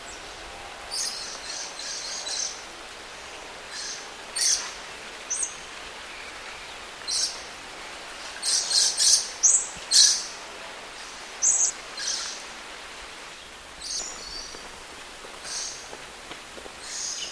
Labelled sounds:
Olive-headed Lorikeet (Trichoglossus euteles)
- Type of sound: call